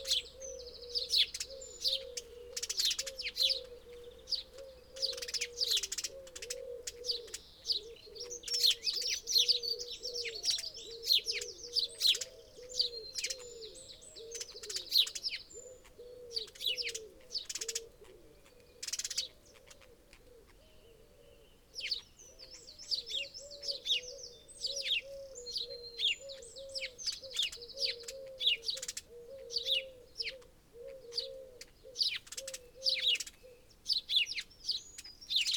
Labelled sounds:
House Sparrow (Passer domesticus)
- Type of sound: call
- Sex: female, male
- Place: Ryedale District (near Helperthorpe), North Yorkshire, England, United Kingdom
- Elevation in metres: 80
- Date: 2013-07-24 05:18